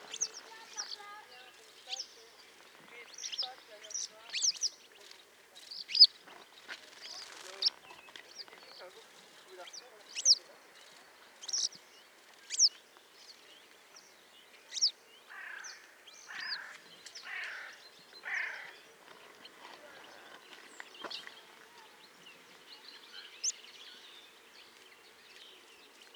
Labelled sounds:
Western Yellow Wagtail (Motacilla flava)
- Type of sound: call, flight call
- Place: Rogliano, Haute-Corse, Corse, France
- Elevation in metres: 0
- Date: 2019-04-13 07:00